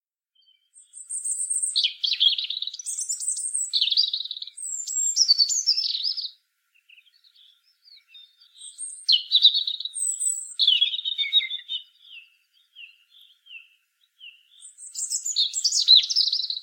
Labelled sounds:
European Robin (Erithacus rubecula)
- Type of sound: song
- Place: Vallée de la Chapelle, Bas-Rhin, Alsace, France
- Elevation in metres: 600
- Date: 2015-04-07 18:54